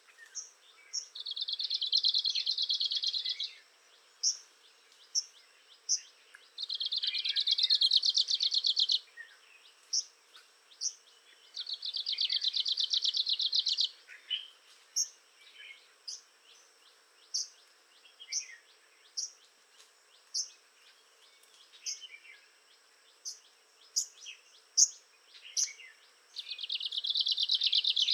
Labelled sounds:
Arctic Warbler (Phylloscopus borealis)
- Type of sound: call, song
- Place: Pak Sha O, Sai Kung District, New Territories, Hong Kong, China
- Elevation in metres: 70
- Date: 2014-05-02 08:30
- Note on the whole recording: Evergreen broadleaf secondary woodland at village edge. Norm, 7dB NR, 12dB HP 1kHz